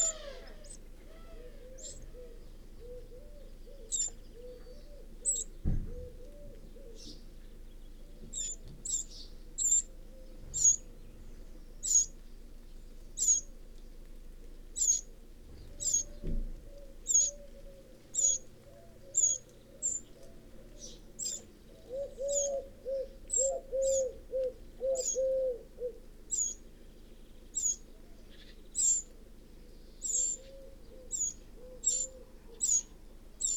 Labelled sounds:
Eurasian Wren (Troglodytes troglodytes)
- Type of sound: call